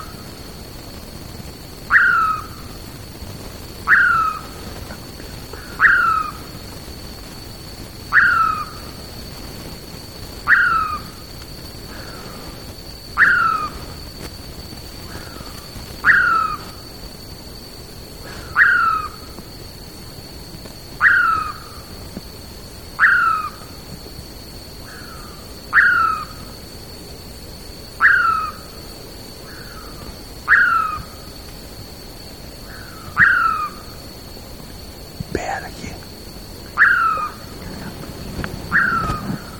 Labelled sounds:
Ocellated Poorwill (Nyctiphrynus ocellatus)
- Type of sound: call